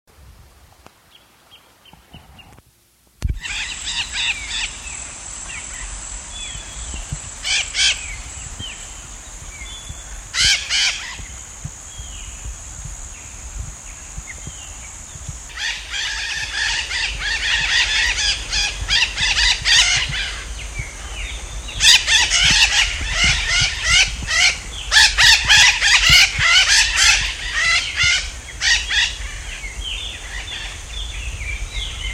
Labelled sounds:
Red-shouldered Macaw (Diopsittaca nobilis)
- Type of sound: call
- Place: 10km south of Varzeas, Bahia, Brazil
- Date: 2001-06-23 16:49
- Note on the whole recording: over 20 individuals, perched and flight calls